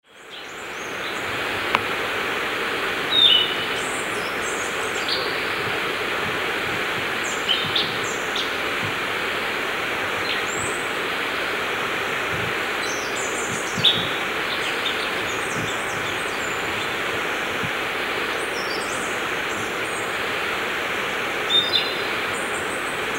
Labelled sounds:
Pale-eyed Thrush (Turdus leucops)
- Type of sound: song
- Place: Zamora-Chinchipe: Río Bombuscaro, Ecuador
- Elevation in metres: 1000
- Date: 1995-12-14 10:30